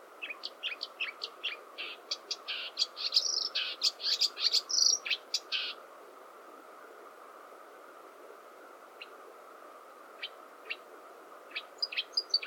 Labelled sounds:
Marsh Warbler (Acrocephalus palustris)
- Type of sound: song